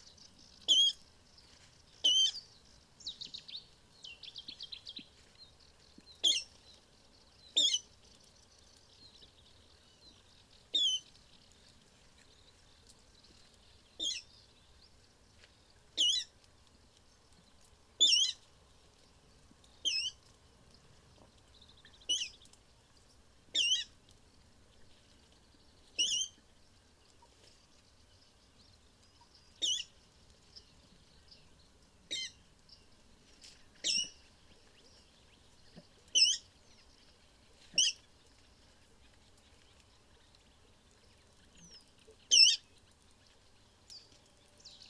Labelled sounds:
Water Rail (Rallus aquaticus)
- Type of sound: call